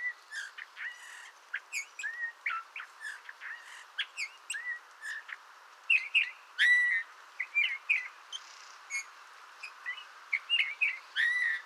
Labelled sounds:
Eurasian Bullfinch (Pyrrhula pyrrhula)
- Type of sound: song